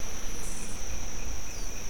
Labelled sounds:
Chestnut-bellied Hummingbird (Saucerottia castaneiventris)
- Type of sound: flight call
- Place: DMI Bosque seco del chicamocha, Soatá, Boyacá, Colombia
- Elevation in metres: 1800
- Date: 2019-05-04 16:40